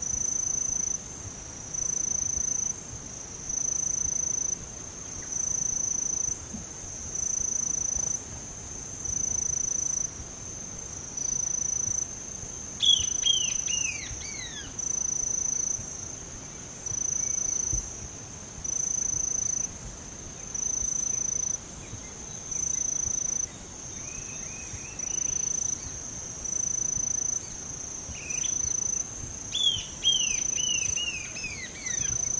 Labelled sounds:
Narrow-billed Woodcreeper (Lepidocolaptes angustirostris)